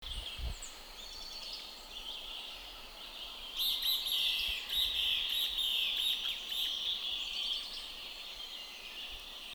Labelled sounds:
Yellow-bellied Elaenia (Elaenia flavogaster)
- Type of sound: song
- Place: Sucupira - Santa Cruz Cabrália, Bahia, Brazil
- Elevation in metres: 80
- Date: 2013-10-16 07:00
- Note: FCF01048 - Fonoteca Casa da Floresta